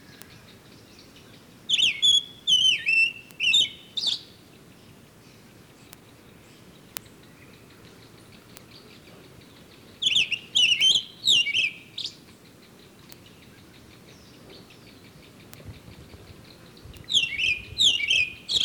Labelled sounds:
Plumbeous-backed Thrush (Turdus reevei)
- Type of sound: song